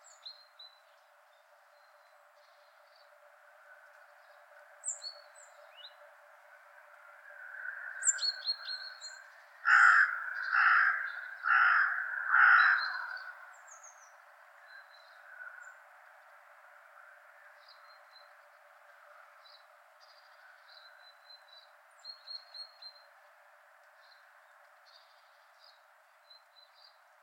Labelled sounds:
Carrion Crow (Corvus corone)
- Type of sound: call